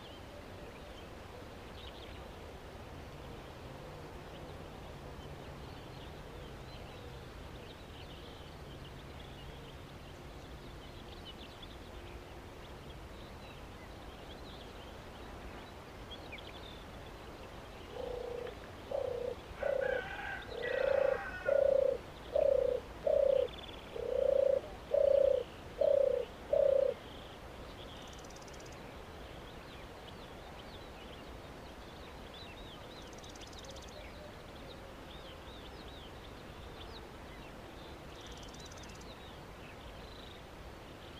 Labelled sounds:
European Turtle Dove (Streptopelia turtur)
- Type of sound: song